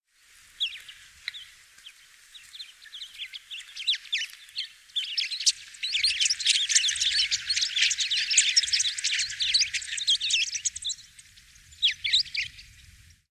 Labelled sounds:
Bright-rumped Yellow Finch (Sicalis uropigyalis)
- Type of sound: call
- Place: Junin Lake, Junín, Peru
- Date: 2008-08-01 08:00
- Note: ID certainty 100%. (Archiv. tape 535 side A track 67 seq. A)